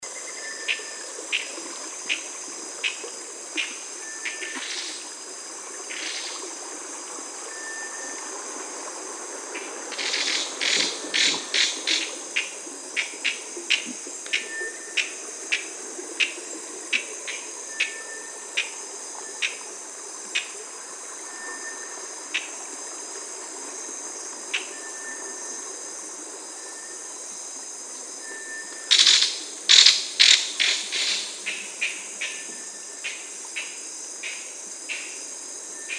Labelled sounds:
Amazon Kingfisher (Chloroceryle amazona)
- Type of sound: call
- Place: Cristalino Jungle Lodge, MT, Brazil
- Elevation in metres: 250
- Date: 2003-04-04 17:33
- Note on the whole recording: Humid forest. Calls by a pair moving from perch to perch ahead of the boat